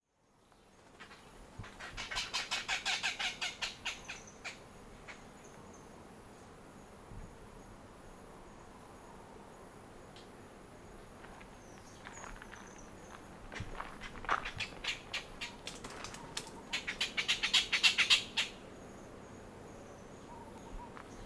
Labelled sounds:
Seychelles Bulbul (Hypsipetes crassirostris)
- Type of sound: call
- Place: Trail above Anse Lazio, Seychelles
- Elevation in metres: 120
- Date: 2019-10-21 14:30
- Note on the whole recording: 4 or 5 birds chasing through garden on trail above Anse Lazio